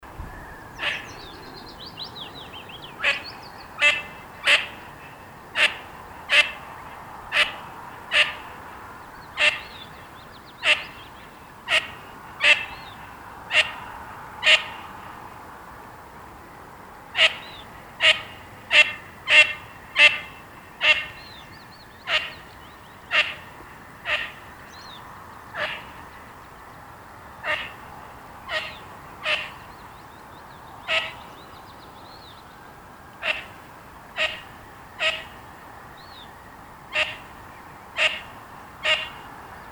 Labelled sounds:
Eurasian Teal (Anas crecca)
- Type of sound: call
- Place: Isle of Skye Quarry, Holmfirth, West Yorkshire, England, United Kingdom
- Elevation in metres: 440
- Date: 2019-06-10 08:00